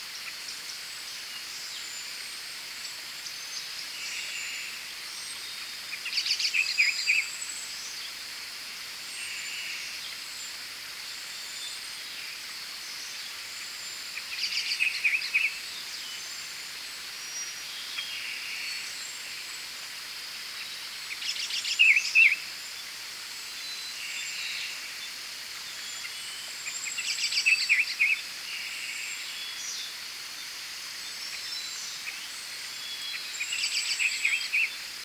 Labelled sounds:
Philippine Bulbul (Hypsipetes philippinus)
- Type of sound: song
- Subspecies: saturatior
- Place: New Bataan, Compostela Valley, Davao Region, Philippines
- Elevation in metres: 1300
- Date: 2020-02-13 12:35